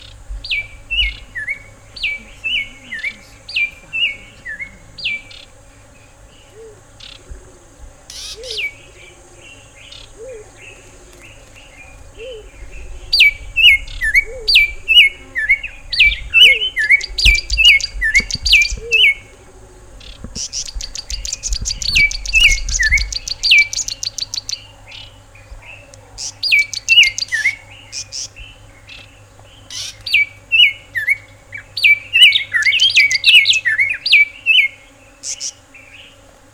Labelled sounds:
Spotted Palm Thrush (Cichladusa guttata)
- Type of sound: song
- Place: KIA Lodge, Kilimanjaro, Tanzania
- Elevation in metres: 900
- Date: 2017-02-06 06:22